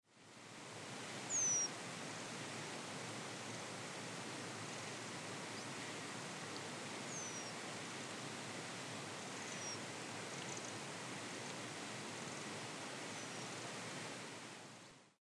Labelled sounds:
Eurasian Penduline Tit (Remiz pendulinus)
- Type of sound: call
- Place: Oostervallei, Vlieland, Friesland, Netherlands
- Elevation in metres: 0
- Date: 2012-10-08 09:40
- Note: Calls of a migrant flying high